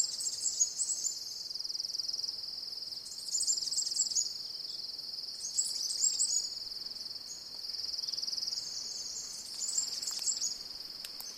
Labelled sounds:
Black Sunbird (Leptocoma aspasia)
- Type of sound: call